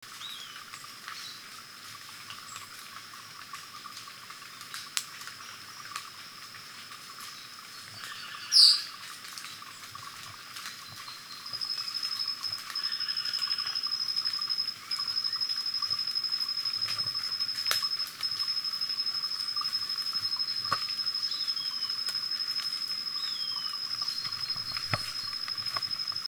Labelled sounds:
Unicolored Antwren (Myrmotherula unicolor)
- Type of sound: call
- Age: adult
- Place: Ubatuba, SP. Folha Seca, Brazil
- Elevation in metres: 10
- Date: 2019-05-04 05:30
- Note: GLOBAL BIGDAY - FCF 2668